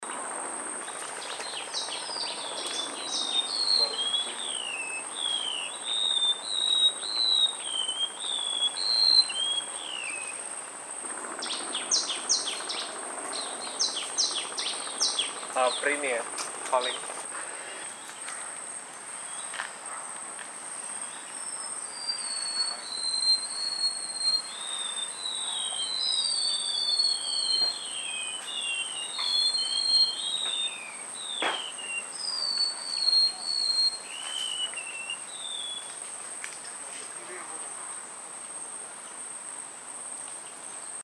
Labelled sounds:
Golden-bellied Gerygone (Gerygone sulphurea)
- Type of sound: song
- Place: Penjaringan (near North Jakarta), North Jakarta City, Jakarta, Indonesia
- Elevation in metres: 0
- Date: 2018-11-30 10:48
- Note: In mangrove